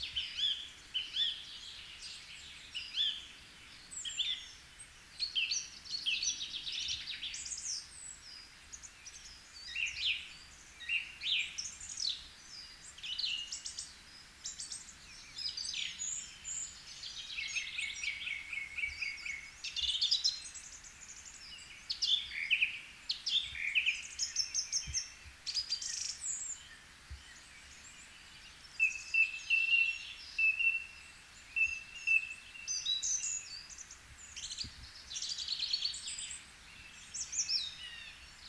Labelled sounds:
Song Thrush (Turdus philomelos)
- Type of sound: song